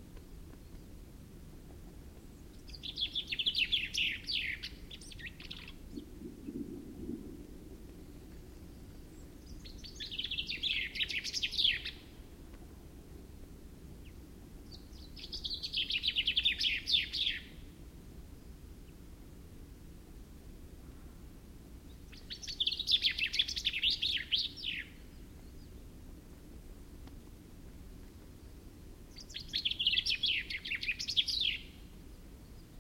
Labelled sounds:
Common Chaffinch (Fringilla coelebs)
- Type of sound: song